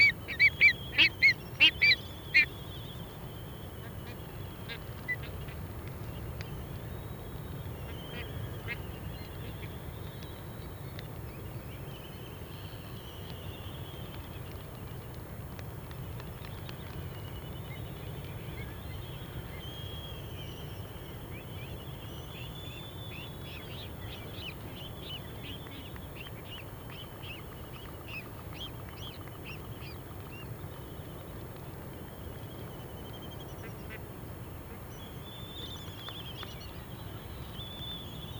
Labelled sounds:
Black-footed Albatross (Phoebastria nigripes)
- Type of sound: call